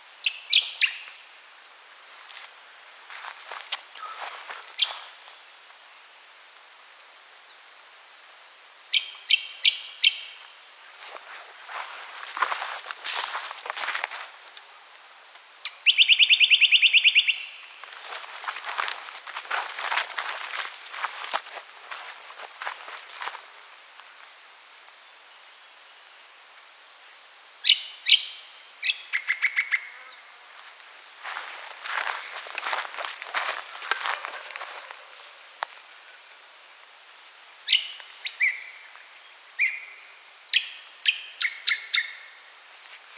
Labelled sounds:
Indonesian Honeyeater (Lichmera limbata)
- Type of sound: song